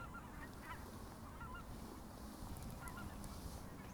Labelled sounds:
Greater White-fronted Goose (Anser albifrons)
- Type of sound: flight call
- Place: Sainte-Marie-du-Mont, Manche, Normandie, France
- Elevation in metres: 0
- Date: 2020-12-20 16:30